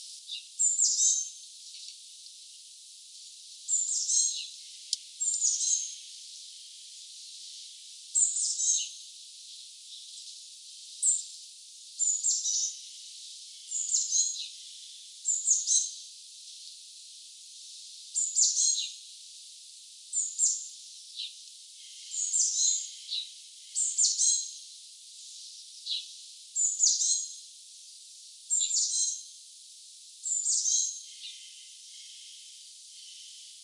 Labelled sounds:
Eurasian Blue Tit (Cyanistes caeruleus)
- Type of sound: call
- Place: Augsburg, Vogelmauer 13, Germany
- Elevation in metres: 480
- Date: 2016-01-25 10:00